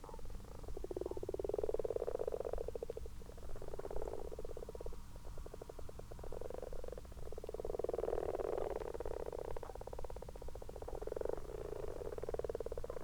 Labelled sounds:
Common Frog (Rana temporaria)
- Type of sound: advertisement call